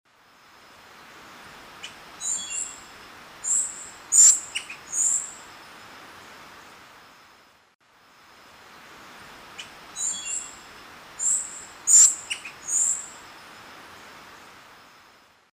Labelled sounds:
Ochre-breasted Tanager (Chlorothraupis stolzmanni)
- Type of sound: call, flight call
- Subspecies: stolzmanni
- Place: Cotopaxi: Las Palmas-La Chala, Ecuador
- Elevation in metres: 1700
- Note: Moore et al. 2013: Bird Sounds of Ecuador DVD 2 birds. Looped once